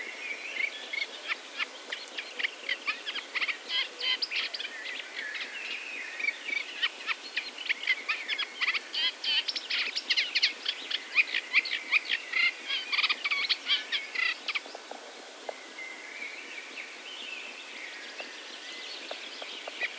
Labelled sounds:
Eurasian Reed Warbler (Acrocephalus scirpaceus)
- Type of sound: song